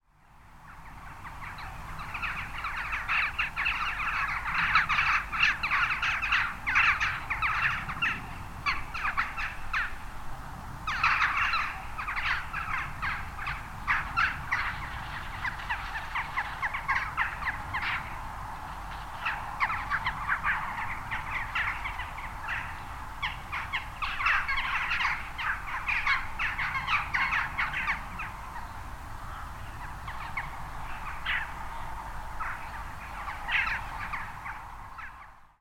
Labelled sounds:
Western Jackdaw (Coloeus monedula)
- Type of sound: call, duet, flight call
- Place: Arrondissement d'Orléans (near Chécy), Loiret, Centre-Val de Loire, France
- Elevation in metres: 110
- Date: 2023-12-03 07:30